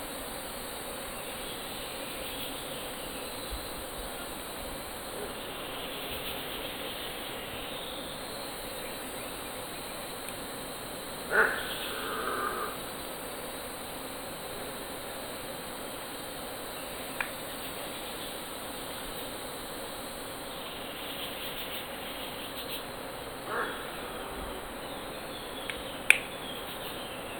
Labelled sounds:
Palm-nut Vulture (Gypohierax angolensis)
- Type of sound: song